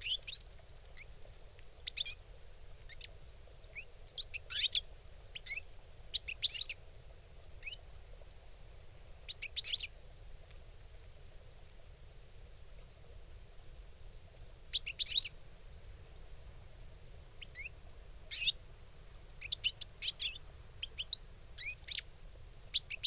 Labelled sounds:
European Goldfinch (Carduelis carduelis)